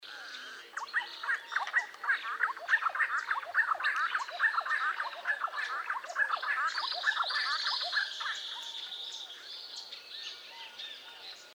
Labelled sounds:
Giant Wren (Campylorhynchus chiapensis)
- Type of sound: call, song
- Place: nr Puerto Arista, Chiapas, Mexico
- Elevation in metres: 10
- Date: 2015-03-30 08:23
- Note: group No 2 recorded this morning